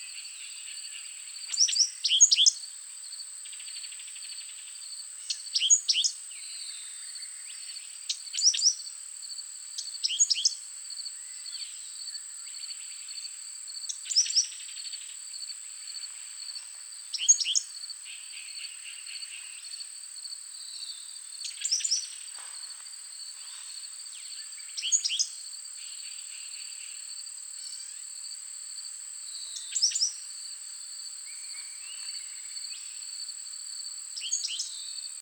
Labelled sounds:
Five-striped Sparrow (Amphispizopsis quinquestriata)
- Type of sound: song